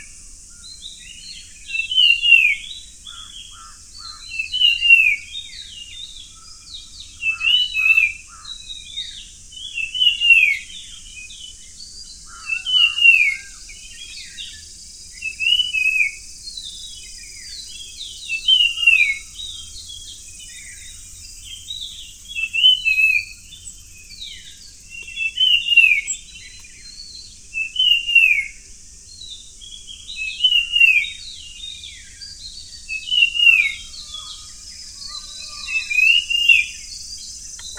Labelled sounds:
Puff-throated Babbler (Pellorneum ruficeps)
- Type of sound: song